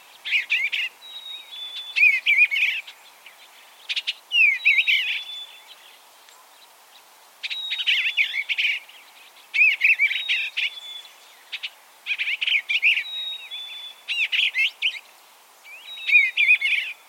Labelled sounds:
Eastern Bluebird (Sialia sialis)
- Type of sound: song